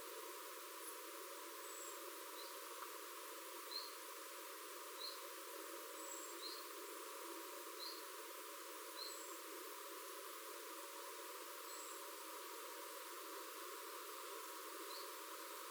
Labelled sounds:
Common Chiffchaff (Phylloscopus collybita)
- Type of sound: call